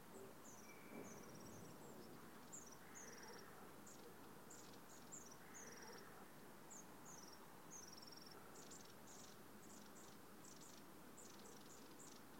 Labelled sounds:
Long-tailed Tit (Aegithalos caudatus)
- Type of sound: call
- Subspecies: macedonicus
- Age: adult
- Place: Arrondissement d'Oloron-Sainte-Marie (near Izeste), Pyrénées-Atlantiques, Nouvelle-Aquitaine, France
- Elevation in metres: 460
- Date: 2022-01-04 07:30
- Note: Recorded in a wasteland of a former quarry colonized by Buddleja davidii